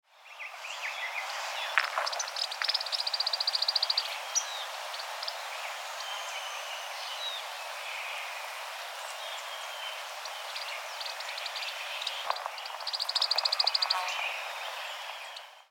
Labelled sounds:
African Firefinch (Lagonosticta rubricata)
- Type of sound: call
- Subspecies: haematocephala
- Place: Del Monte Estate (south), Thika, Kenya
- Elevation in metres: 1400
- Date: 2016-11-05 11:30